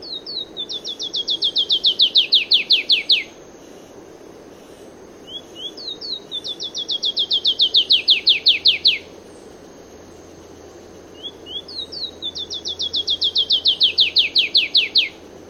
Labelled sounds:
Buff-rumped Warbler (Myiothlypis fulvicauda)